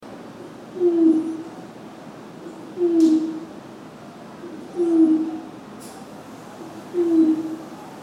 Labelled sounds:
Malayan Night Heron (Gorsachius melanolophus)
- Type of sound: call
- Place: Neihu District, Taipei City, Taiwan
- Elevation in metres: 30
- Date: 2015-03-27 23:37